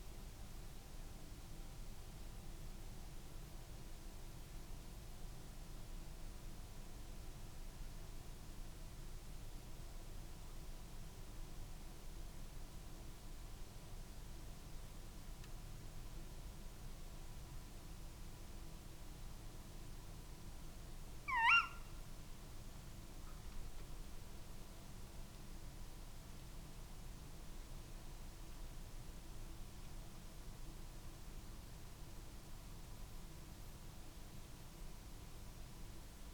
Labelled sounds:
Tawny Owl (Strix aluco)